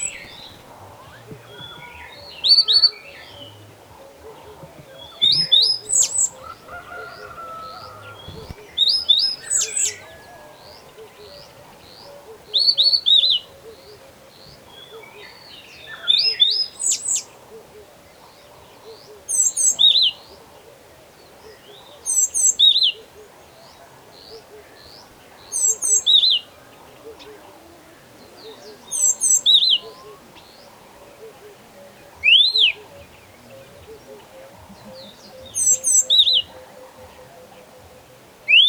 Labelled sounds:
Northern Black Flycatcher (Melaenornis edolioides)
- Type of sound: call, song
- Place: West Kochia (near Homa Bay), Rangwe, Homa Bay County, Kenya
- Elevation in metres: 1300
- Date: 2023-06-01 07:30